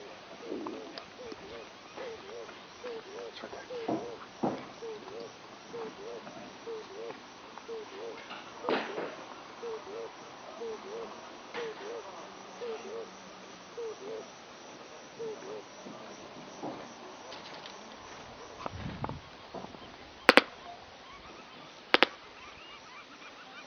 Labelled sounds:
Plain Nightjar (Caprimulgus inornatus)
- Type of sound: alarm call
- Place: Pendjari Lodge, Pendjari National Park, Tanguiéta, Atakora, Benin
- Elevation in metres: 240
- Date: 2014-03-14 18:30
- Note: Very quiet growling from ground perch only about 4 m away, wing clap given in flight. Recorded with Olympus LS-11 and Sennheiser ME67